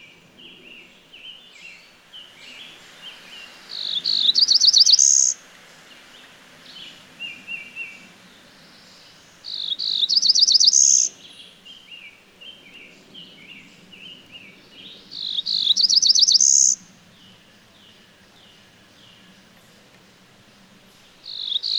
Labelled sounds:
Cerulean Warbler (Setophaga cerulea)
- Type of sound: song